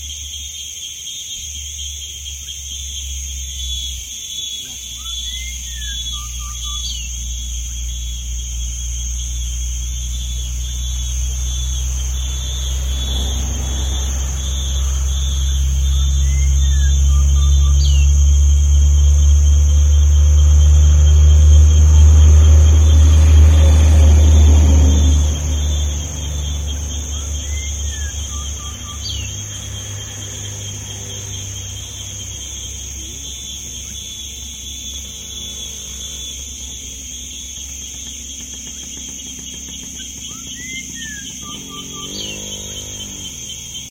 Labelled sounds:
Antioquia Wren (Thryophilus sernai)
- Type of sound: song